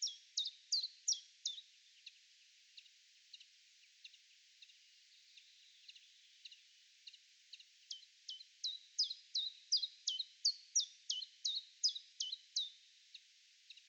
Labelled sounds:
Common Chiffchaff (Phylloscopus collybita)
- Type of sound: song